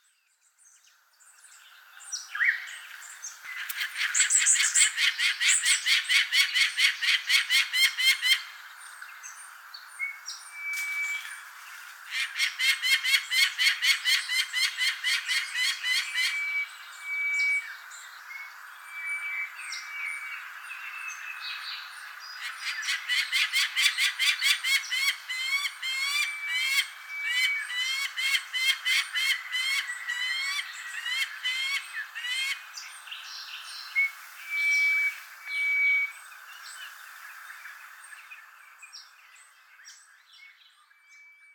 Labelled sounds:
Peregrine Falcon (Falco peregrinus)
- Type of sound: agitated alarm call from a male bird., alarm call
- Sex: male
- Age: adult
- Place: Berri, Berri Barmera Council, South Australia, Australia
- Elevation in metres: 30
- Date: 2021-10-14 02:30
- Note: This sound clip commences with a brief song note of a little friarbird before the target species begins playing.. The falcon was perched high on an exposed dead vertical tree limb and not too far away but lower down was a female falcon perched on a dead horizontal limb. A size difference between the singing male was very noticeable to that of the larger female. Minor sound editing carried out - high pass filter to remove a generator noise. De-wind, crackle removal. Sound normalization